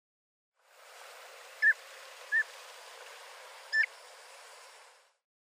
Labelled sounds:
Stilt Sandpiper (Calidris himantopus)
- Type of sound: flight call
- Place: Biolab Road, Canaveral National Seashore, Brevard County, Florida, United States
- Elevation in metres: 0
- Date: 2013-07-25 10:27
- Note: bird in flight along shore